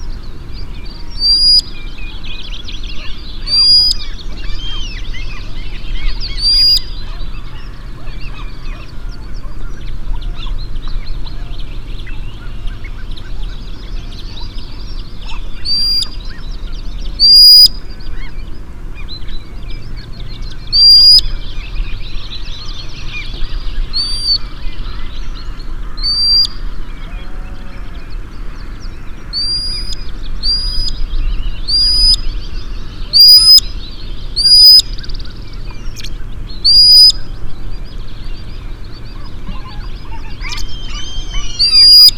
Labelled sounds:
Common Sandpiper (Actitis hypoleucos)